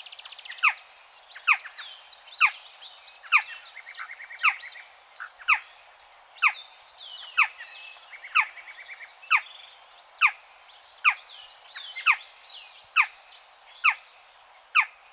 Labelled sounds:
Junin Tapaculo (Scytalopus gettyae)
- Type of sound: song